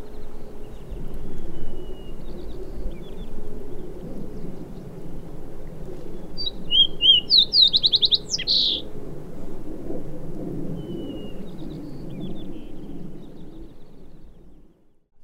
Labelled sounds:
Slate-colored Fox Sparrow (Passerella schistacea)
- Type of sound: song